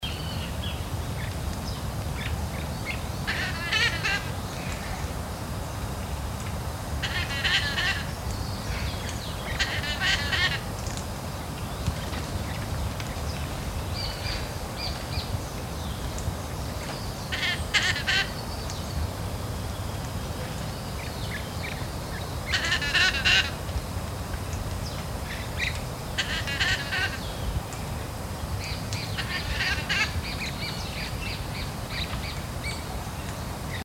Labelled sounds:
Scaly-headed Parrot (Pionus maximiliani)
- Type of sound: begging call
- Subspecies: lacerus
- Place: Salta: Vaqueros, 12 km N Salta, Argentina
- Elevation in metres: 1290
- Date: 2017-03-10 17:25
- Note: In garden tree with parents